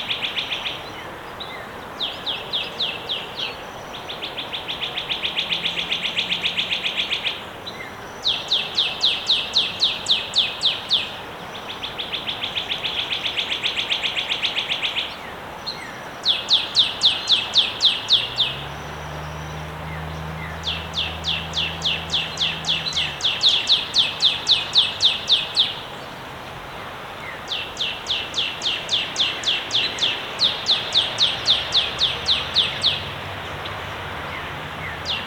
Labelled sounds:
Northern Cardinal (Cardinalis cardinalis)
- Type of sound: call